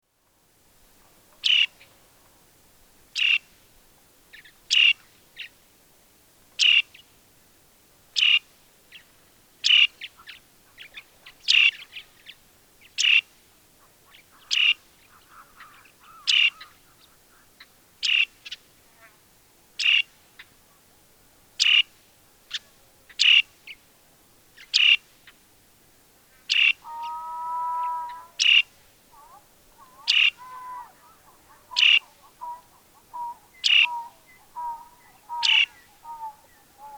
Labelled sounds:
Great Grey Shrike (Lanius excubitor)
- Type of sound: song
- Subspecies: leucopygos
- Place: Mbacke, Diourbel Region, Senegal
- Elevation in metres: 50
- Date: 2018-12-28 18:00